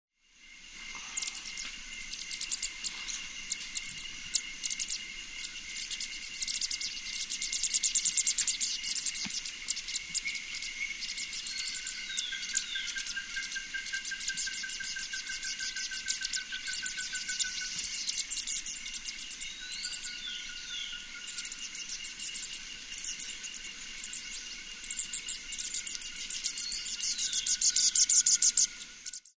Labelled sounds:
Forest Penduline Tit (Anthoscopus flavifrons)
- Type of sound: call
- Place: Atewa Range, Sagyimase, Ghana
- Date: 2022-03-11 14:30
- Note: Calls of a group